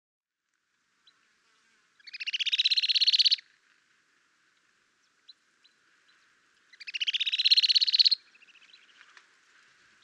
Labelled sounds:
Cordilleran Canastero (Asthenes modesta)